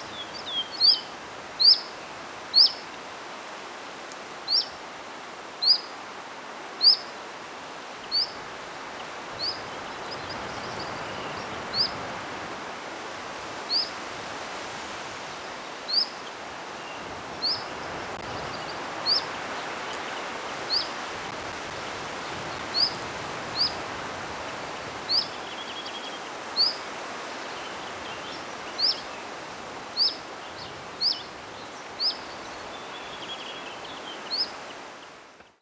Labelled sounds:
Common Chiffchaff (Phylloscopus collybita)
- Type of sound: call